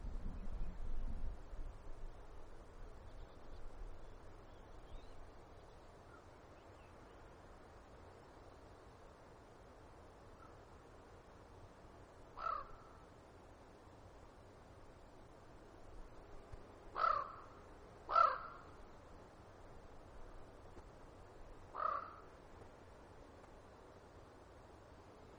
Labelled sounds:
Northern Raven (Corvus corax)
- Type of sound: call
- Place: Narvak Lake North, Alaska, United States
- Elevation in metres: 186
- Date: 2014-06-19